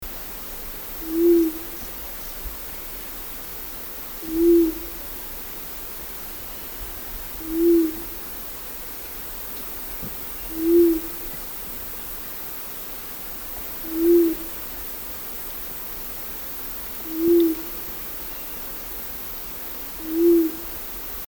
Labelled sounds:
White-throated Quail-Dove (Zentrygon frenata)
- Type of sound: song
- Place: Florida, Departamento de Santa Cruz, Bolivia
- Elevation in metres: 2100
- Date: 2019-11-29 12:42